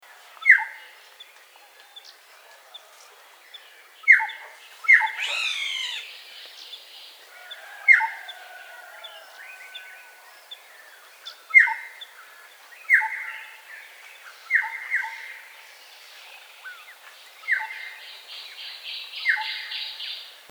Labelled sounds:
Black-headed Oriole (Oriolus larvatus)
- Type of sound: song
- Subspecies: larvatus
- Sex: male
- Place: Malawi - Luwawa Forest Lodge area, Mzimba, Northern Region, Malawi
- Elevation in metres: 1600
- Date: 2015-11-28 07:18